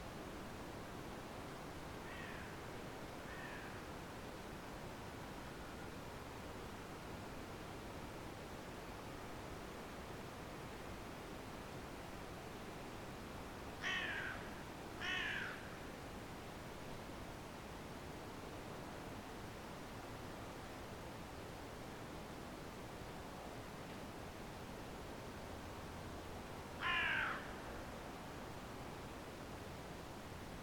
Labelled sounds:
Carrion Crow (Corvus corone)
- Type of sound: nocturnal flight call
- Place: Great Britain (near London), Greater London, England, United Kingdom
- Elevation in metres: 70
- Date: 2021-02-26 00:12